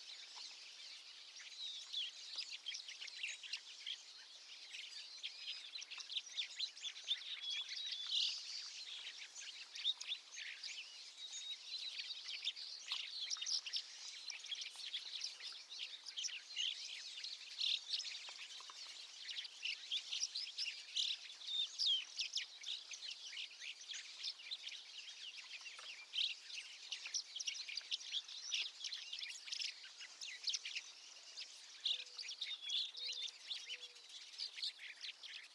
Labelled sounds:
Vesper Sparrow (Pooecetes gramineus)
- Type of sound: song, subsong
- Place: Portal, Arizona, United States
- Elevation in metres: 1400
- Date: 2011-03-10 12:33
- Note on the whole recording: 3rd cut of this individual, divided, this the 1st part; I rarely hear this species 'sing' at all on the wintering or migration grounds